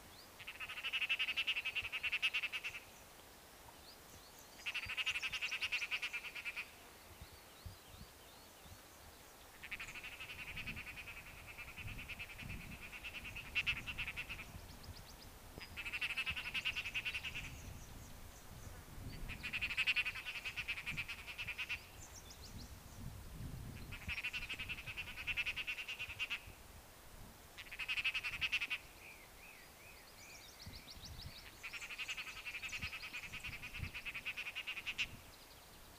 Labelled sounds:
Broad-billed Roller (Eurystomus glaucurus)
- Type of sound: flight call
- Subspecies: glaucurus
- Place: Anjohibe, Madagascar
- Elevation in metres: 40
- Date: 2023-10-22 06:30